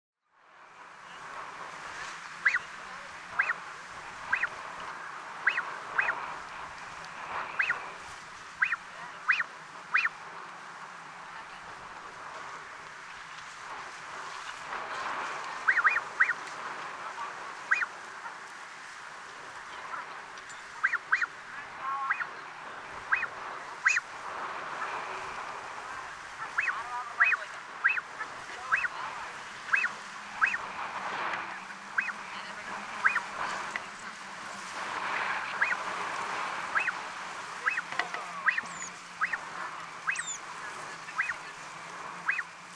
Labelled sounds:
Blue-winged Goose (Cyanochen cyanoptera)
- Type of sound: call
- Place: Sululta plain, Ethiopia
- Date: 2015-11-30 10:00